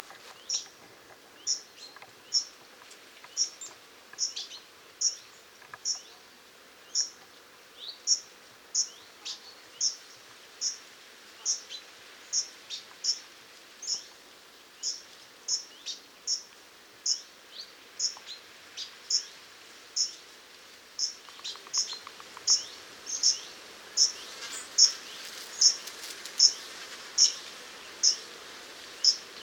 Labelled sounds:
Arctic Warbler (Phylloscopus borealis)
- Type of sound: call
- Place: Helgoland, Germany
- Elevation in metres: 10
- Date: 2021-09-27 13:00